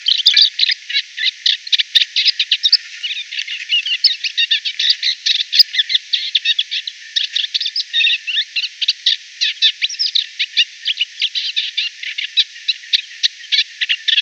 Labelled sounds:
Moustached Warbler (Acrocephalus melanopogon)
- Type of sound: song
- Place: Marais de Remoules (Camargue), Arles, Bouches-du-Rhone, France
- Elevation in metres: 0
- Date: 2017-02-26 08:00